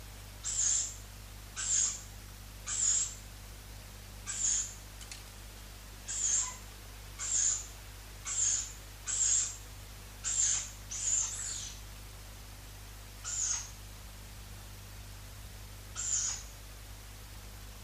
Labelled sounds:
Tawny Owl (Strix aluco)
- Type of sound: begging call
- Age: juvenile
- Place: Pléhédel, Côtes-d'Armor, Bretagne, France
- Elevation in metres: 90
- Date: 2023-07-02 03:30